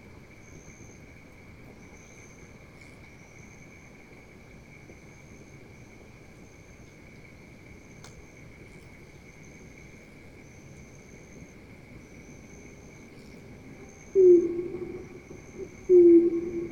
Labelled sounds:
Japanese Night Heron (Gorsachius goisagi)
- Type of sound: song